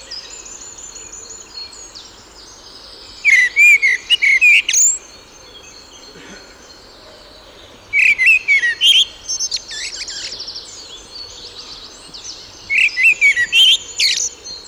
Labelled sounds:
Common Blackbird (Turdus merula)
- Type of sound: song